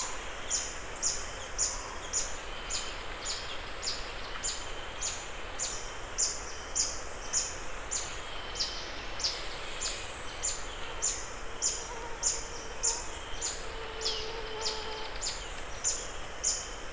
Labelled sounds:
Violet-fronted Brilliant (Heliodoxa leadbeateri)
- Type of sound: song
- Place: Cerro de Paja, Carabobo, Venezuela
- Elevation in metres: 1200
- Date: 2002-08-09 08:00
- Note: ID certainty 100%. (Archiv. tape 160 side A track 3 seq. A)